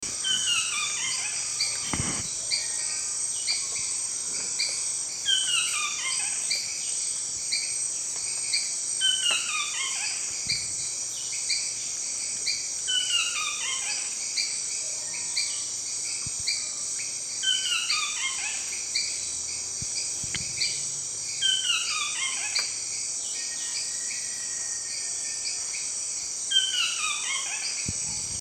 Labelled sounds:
Buff-throated Foliage-gleaner (Automolus ochrolaemus)
- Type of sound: song
- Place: Quita calzon, Manu road Peru, Peru
- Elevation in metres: 450
- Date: 2011-10-11